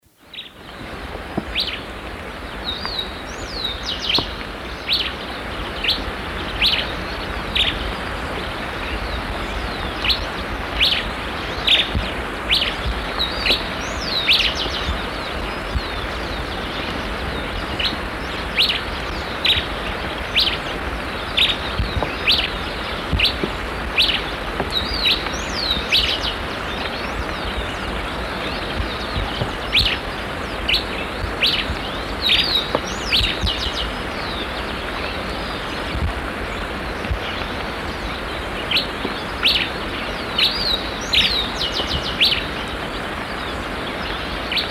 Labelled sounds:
Grey-crested Finch (Lophospingus griseocristatus)
- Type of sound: song
- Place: Bolivia Chuquisaca: 7 km N Sopachuy, Bolivia
- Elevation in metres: 2400
- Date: 1995-03-24